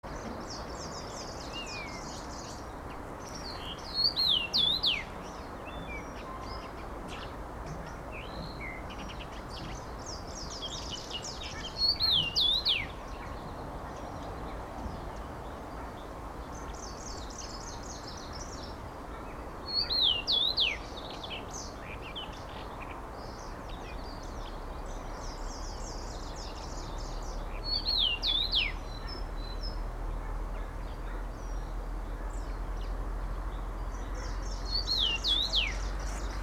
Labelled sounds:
Common Rosefinch (Carpodacus erythrinus)
- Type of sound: song
- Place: Cheboksary, Gorod Cheboksary, Chuvashia, Russian Federation
- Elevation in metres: 150
- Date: 2020-04-21 09:30